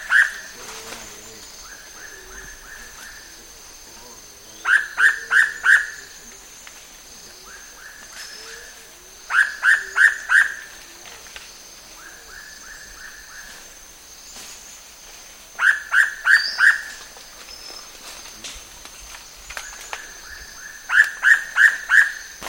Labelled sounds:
Azure-breasted Pitta (Pitta steerii)
- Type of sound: song